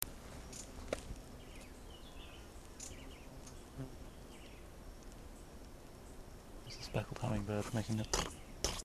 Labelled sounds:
Speckled Hummingbird (Adelomyia melanogenys)
- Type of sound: call
- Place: Urpuma, Sandillani, PNN Cotapata, La Paz, Bolivia
- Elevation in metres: 1950
- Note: Feeding on flowers and flying